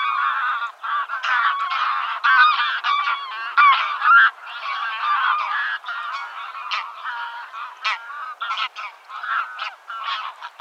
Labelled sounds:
Greylag Goose (Anser anser)